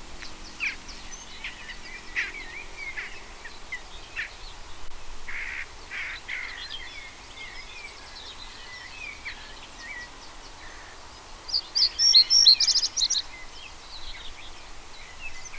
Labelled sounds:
Common Reed Bunting (Emberiza schoeniclus)
- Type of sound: song